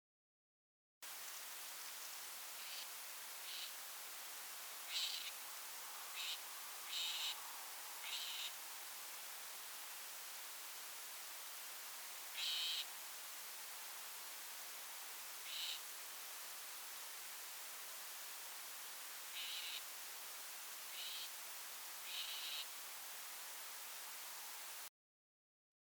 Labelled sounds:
Great Grey Shrike (Lanius excubitor)
- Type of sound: call
- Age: adult
- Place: Gmina Kórnik, Poznański, Wielkopolskie, Poland
- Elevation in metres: 80
- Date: 2020-09-06 18:30